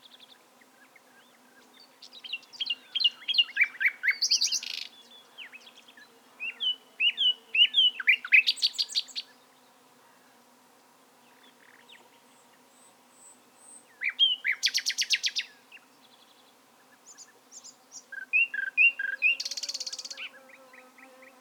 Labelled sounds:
Common Nightingale (Luscinia megarhynchos)
- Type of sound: song